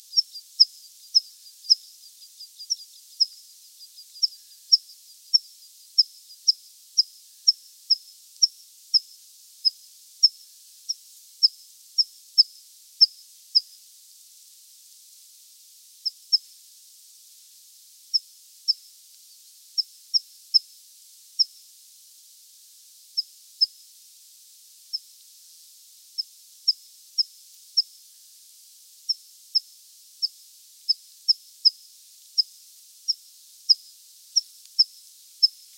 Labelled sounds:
Water Pipit (Anthus spinoletta)
- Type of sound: call
- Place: Gemeinde Sölden (near Vent), Imst, Tirol, Austria
- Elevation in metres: 2200
- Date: 2017-07-04 10:30